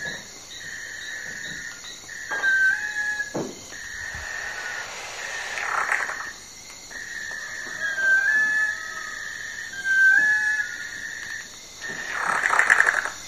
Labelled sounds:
Sunbittern (Eurypyga helias)
- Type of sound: alarm call